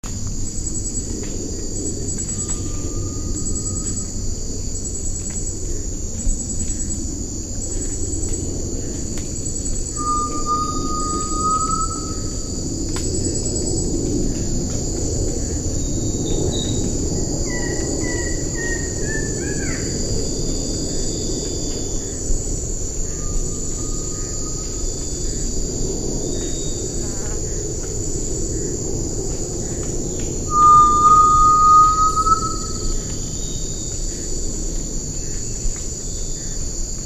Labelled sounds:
Grey-legged Tinamou (Crypturellus duidae)
- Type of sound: song
- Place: Allpahuayo Mishana Reserve, Loreto, Peru
- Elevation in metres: 140
- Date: 2017-01-13 07:00